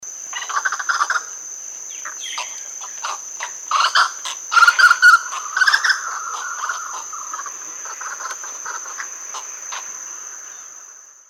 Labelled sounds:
Greater Ani (Crotophaga major)
- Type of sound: flight call
- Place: Reserva Natural da Vale - Linhares, Espirito Santo, Brazil
- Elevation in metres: 40
- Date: 2004-03-14 16:27